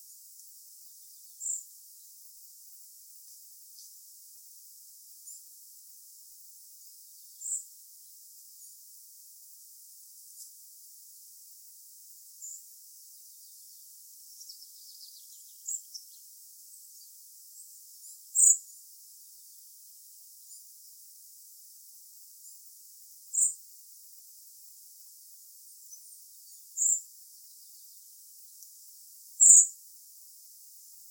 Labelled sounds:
Common Blackbird (Turdus merula)
- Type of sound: call